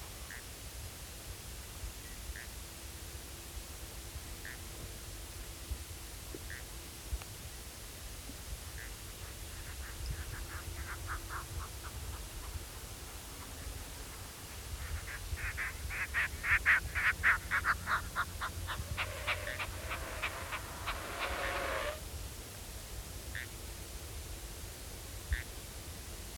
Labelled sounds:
Imperial Snipe (Gallinago imperialis)
- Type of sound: song